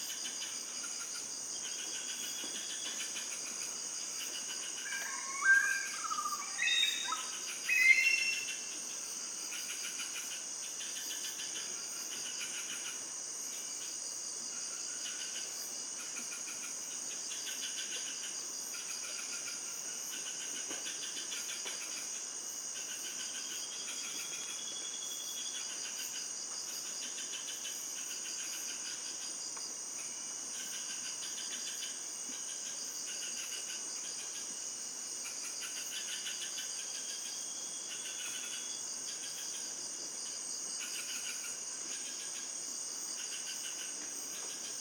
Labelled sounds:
Dusky Megapode (Megapodius freycinet)
- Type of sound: song